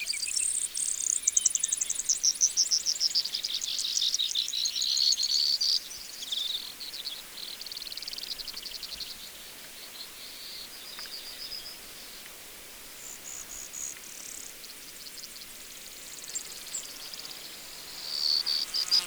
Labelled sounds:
Brewer's Sparrow (Spizella breweri)
- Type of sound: song